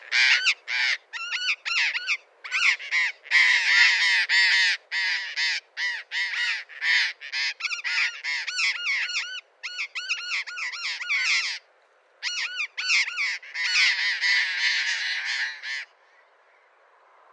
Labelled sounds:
Burrowing Parrot (Cyanoliseus patagonus)
- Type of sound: call
- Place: Lago Colbun, VII Region, Chile
- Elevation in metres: 460
- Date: 2015-04-21 11:00